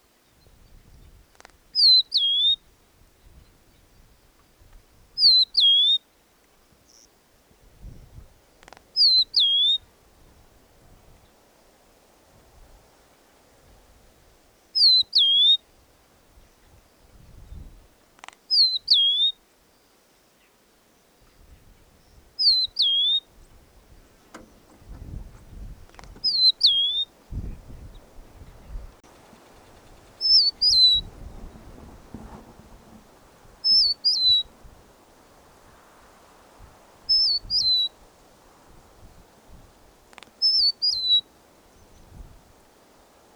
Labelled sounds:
Rufous-naped Lark (Mirafra africana)
- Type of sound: call